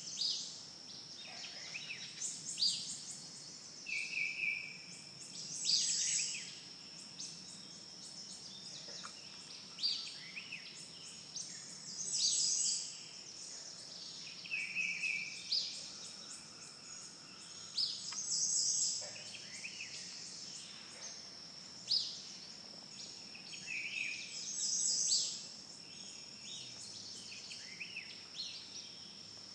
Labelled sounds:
Acadian Flycatcher (Empidonax virescens)